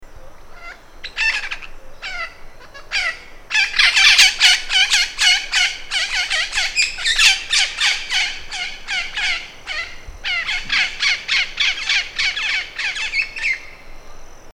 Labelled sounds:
White-fronted Amazon (Amazona albifrons)
- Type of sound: call
- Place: near La Concordia, Chiapas, Mexico
- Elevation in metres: 700
- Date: 2015-03-12 17:47
- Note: Calls whilst perched prior to flight